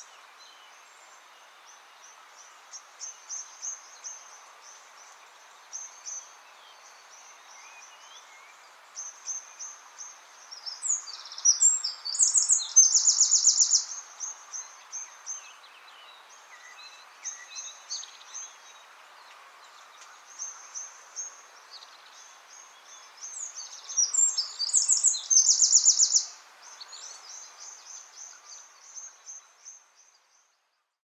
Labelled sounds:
Eurasian Wren (Troglodytes troglodytes)
- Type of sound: song